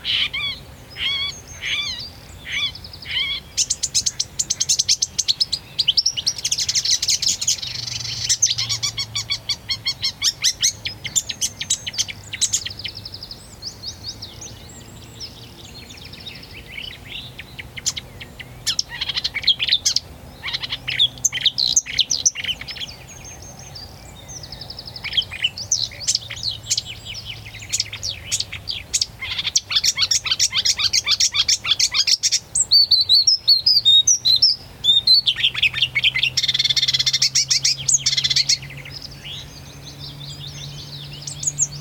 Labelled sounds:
Marsh Warbler (Acrocephalus palustris)
- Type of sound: song